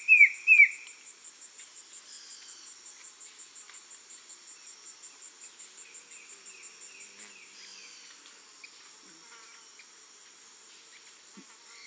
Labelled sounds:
Black-headed Antbird (Percnostola rufifrons)
- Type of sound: song